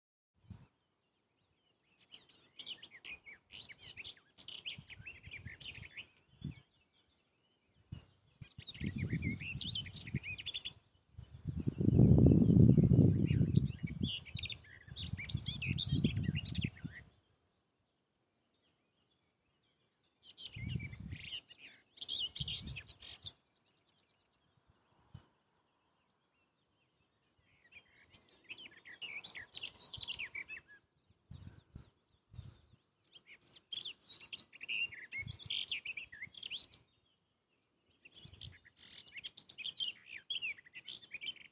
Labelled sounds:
Garden Warbler (Sylvia borin)
- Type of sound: song
- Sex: male
- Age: adult
- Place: Charchilla, Jura, Bourgogne-Franche-Comté, France
- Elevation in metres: 600
- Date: 2020-05-09 08:00